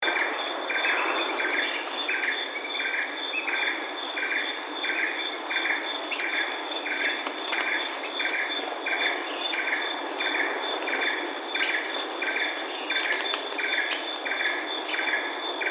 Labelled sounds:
Buff-rumped Woodpecker (Meiglyptes tristis)
- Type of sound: call, song
- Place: Johor, Panti Forest Reserve, Bunker Trail, c.1km, Malaysia
- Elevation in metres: 30
- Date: 2012-12-03 08:55